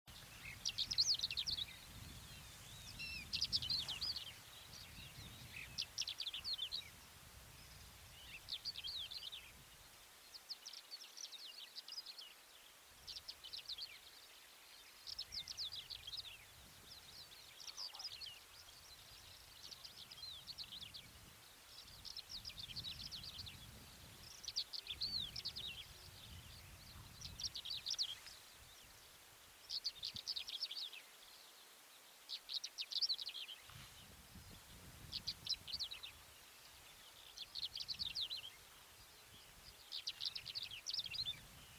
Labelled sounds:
Greater Short-toed Lark (Calandrella brachydactyla)
- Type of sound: song
- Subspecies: longipennis
- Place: Kyzylkol Lake, Kazakhstan
- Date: 2009-05-07 13:00
- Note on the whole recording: in song flight